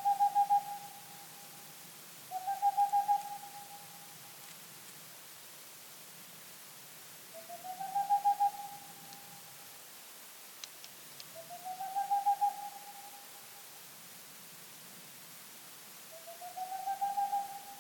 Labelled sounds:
Boreal Owl (Aegolius funereus)
- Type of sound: song